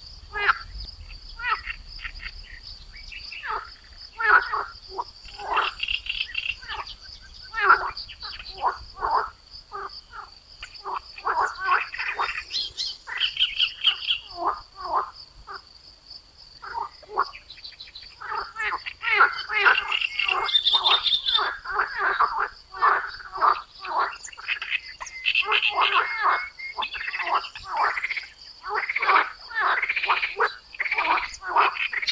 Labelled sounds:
Great Reed Warbler (Acrocephalus arundinaceus)
- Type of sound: song